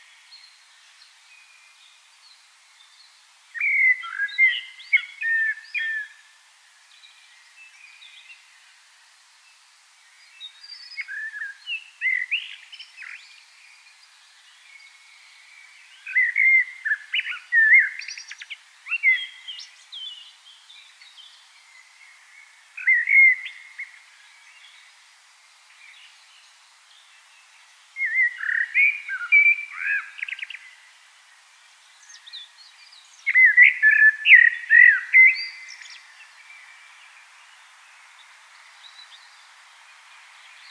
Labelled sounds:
Common Blackbird (Turdus merula)
- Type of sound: song